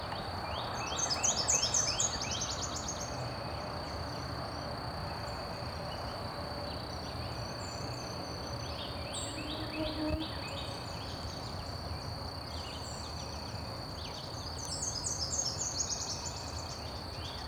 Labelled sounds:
Nashville Warbler (Leiothlypis ruficapilla)
- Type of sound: song
- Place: 10 (near Shreveport), Bossier Parish, Louisiana, United States
- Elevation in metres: 50
- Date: 2014-04-20 08:50